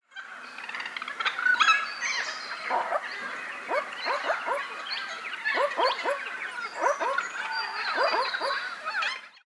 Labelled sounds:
Grey-crowned Babbler (Pomatostomus temporalis)
- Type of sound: call
- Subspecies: temporalis
- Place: Gilgai Wetland, Pilliga, New South Wales, Australia
- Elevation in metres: 220
- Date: 2020-06-28 07:30